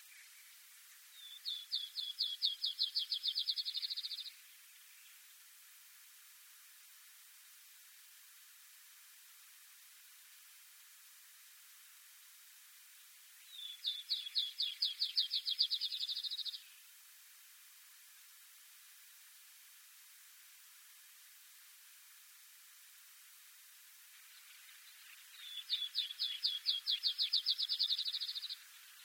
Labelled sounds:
Field Sparrow (Spizella pusilla)
- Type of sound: song
- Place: South Llano River State Park, Junction, Kimble, Texas, United States
- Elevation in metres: 550
- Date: 2013-03-15 11:35
- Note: other species cropped out high pass filtered at 700 Hz